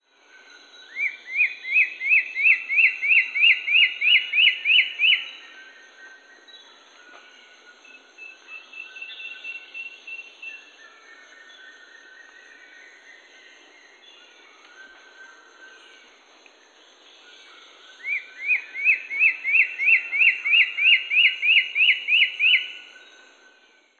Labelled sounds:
Wing-banded Antbird (Myrmornis torquata)
- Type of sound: song
- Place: BDFFP, Amazonas state, Brazil
- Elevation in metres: 110